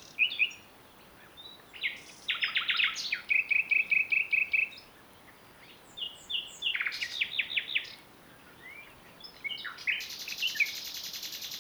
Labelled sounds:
Common Nightingale (Luscinia megarhynchos)
- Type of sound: song